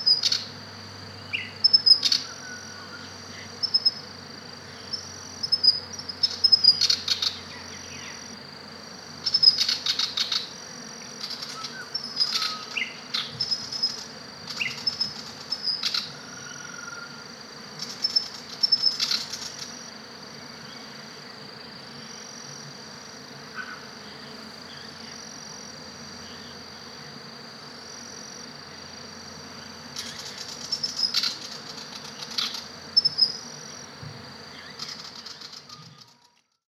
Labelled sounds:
Willie Wagtail (Rhipidura leucophrys)
- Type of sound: call